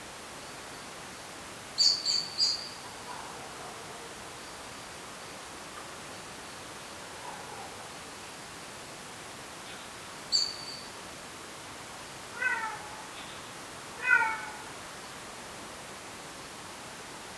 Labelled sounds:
Common Blackbird (Turdus merula)
- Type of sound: alarm call